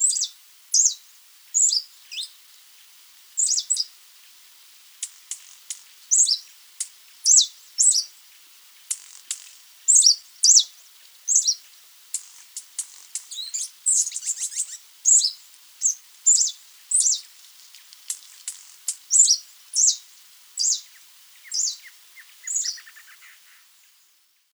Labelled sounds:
Broad-tipped Hermit (Anopetia gounellei)
- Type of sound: song